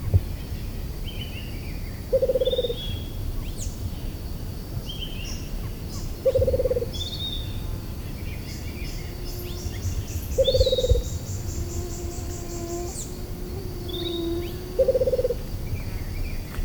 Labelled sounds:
Rufous-capped Motmot (Baryphthengus ruficapillus)
- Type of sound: song
- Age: adult
- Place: Botanical Garden UFJF (near Juiz de Fora), Juiz de Fora, Minas Gerais, Brazil
- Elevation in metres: 700
- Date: 2021-12-25 07:51